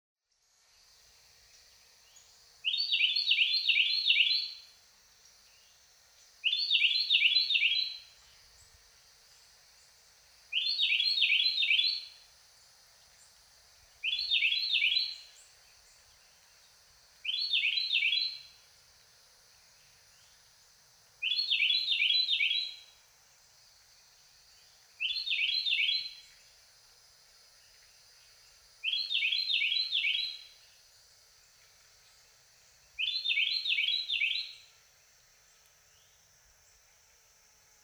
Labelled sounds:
Carolina Wren (Thryothorus ludovicianus)
- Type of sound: song
- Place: Oak Hammock Trail, Merritt Island NWR, Brevard County, Florida, United States
- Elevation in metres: 0
- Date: 2013-08-28 08:41